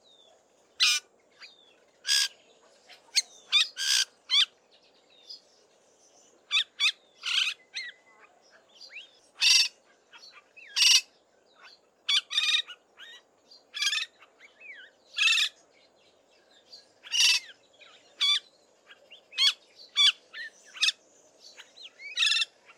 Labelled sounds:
Fork-tailed Drongo (Dicrurus adsimilis)
- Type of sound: song
- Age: adult, juvenile
- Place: Makana Local Municipality (near Makhanda), Western District, Eastern Cape, South Africa
- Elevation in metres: 600
- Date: 2021-07-20 08:30
- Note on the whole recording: An adult bird singing a scratchy type song and a juvenile singing softly in the background from a tree on the edge of a cliff on a warm, calm morning in mid winter